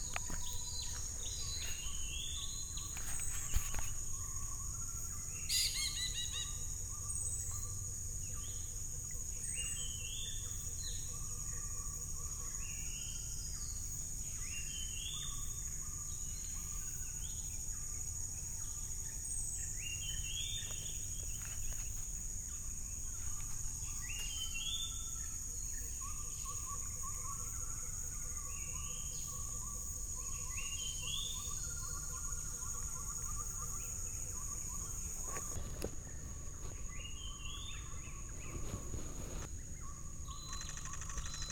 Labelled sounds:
Crimson-winged Woodpecker (Picus puniceus)
- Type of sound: call
- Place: Kuala Balai Peatswamp, Brunei
- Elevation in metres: 10
- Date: 2019-03-26 07:00